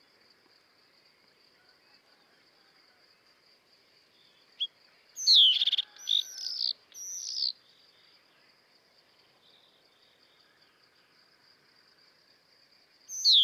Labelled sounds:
Littoral Rock Thrush (Monticola imerina)
- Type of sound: song